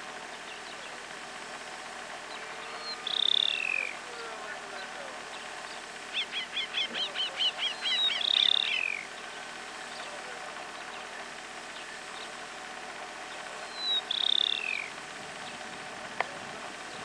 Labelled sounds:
African Rock Pipit (Anthus crenatus)
- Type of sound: song